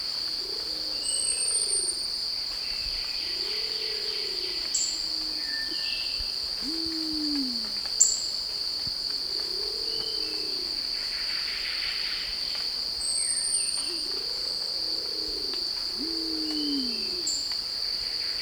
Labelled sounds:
Timor Stubtail (Urosphena subulata)
- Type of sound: call, song
- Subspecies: undescribed
- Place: Lakawahi area, southern peninsula, Romang Island, Indonesia
- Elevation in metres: 300
- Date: 2010-10-24 08:30